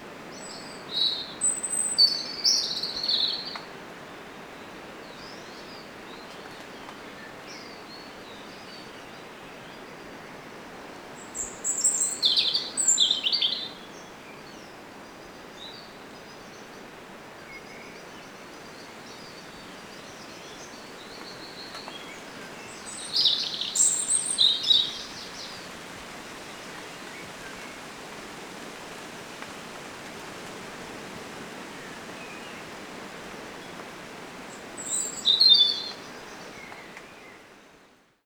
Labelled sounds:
European Robin (Erithacus rubecula)
- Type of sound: song